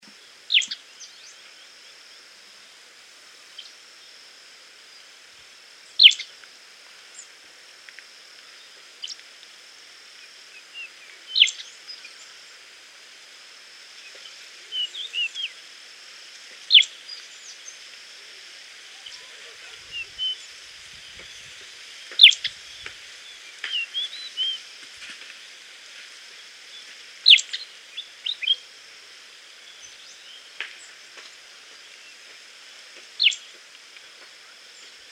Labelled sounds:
Papuan Grassbird (Cincloramphus macrurus)
- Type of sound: call
- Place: Rondon Ridge, Mount Hagen, Dei District, Western Highlands Province, Papua New Guinea
- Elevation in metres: 1600
- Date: 2007-06-30 09:11